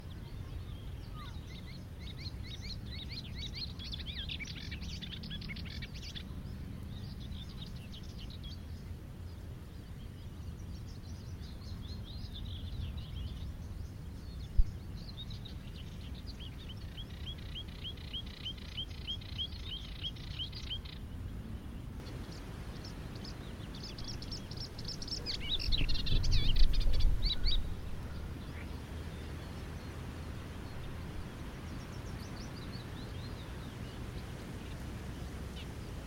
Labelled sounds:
Melodious Warbler (Hippolais polyglotta)
- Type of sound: song
- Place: Wellerlooi, Bergen, Limburg, Netherlands
- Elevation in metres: 10
- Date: 2019-06-02 11:52